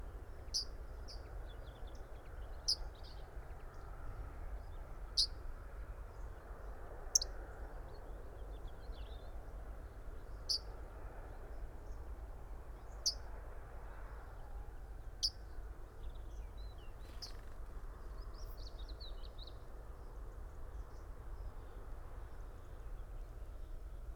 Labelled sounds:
Yellowhammer (Emberiza citrinella)
- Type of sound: call
- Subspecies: citrinella
- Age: adult
- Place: Ryedale Ditrict, (near Helperthorpe), North Yorkshire, England, United Kingdom
- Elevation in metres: 80
- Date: 2019-10-14 07:39
- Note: Yellowhammer call ... parabolic ... not filtered ... background noise